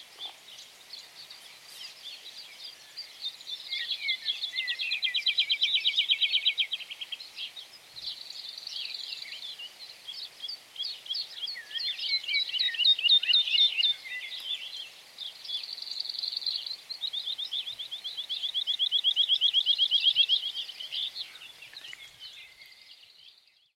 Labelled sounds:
Woodlark (Lullula arborea)
- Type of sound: song